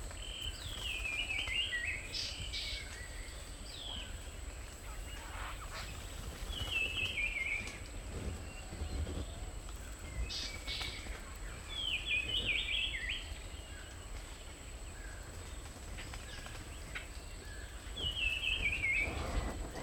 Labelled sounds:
Brown-cheeked Fulvetta (Alcippe poioicephala)
- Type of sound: song